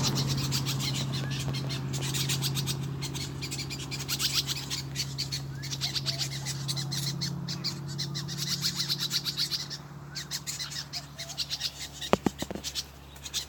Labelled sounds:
Brown Honeyeater (Lichmera indistincta)
- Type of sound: song